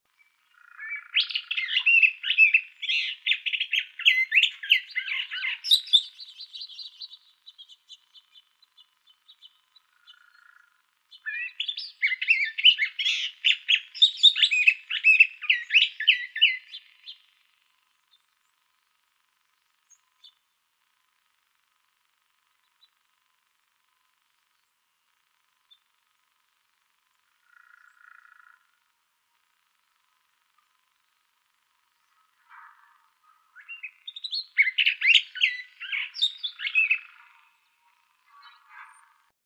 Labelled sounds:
Curve-billed Thrasher (Toxostoma curvirostre)
- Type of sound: song
- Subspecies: celsum
- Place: Portal, Arizona, United States
- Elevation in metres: 1400
- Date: 2013-02-25 08:58
- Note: heavy filtering of powerline interference